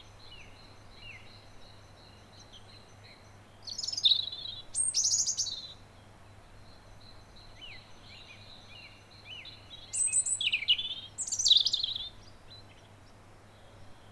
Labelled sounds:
European Robin (Erithacus rubecula)
- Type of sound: song